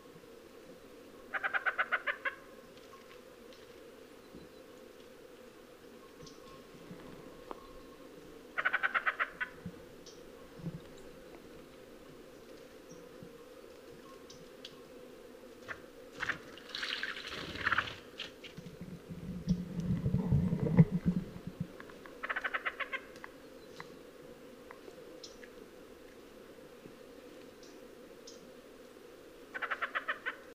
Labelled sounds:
Elegant Trogon (Trogon elegans)
- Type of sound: call